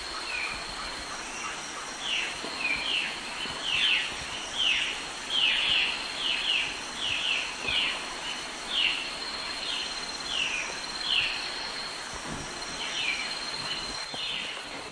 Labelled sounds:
Violaceous Jay (Cyanocorax violaceus)
- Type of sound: alarm call, call
- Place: Camp Site Sepriato2, Cusco, coordinates-11.49, -72.47, Peru
- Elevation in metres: 400
- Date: 2007-07-19 17:30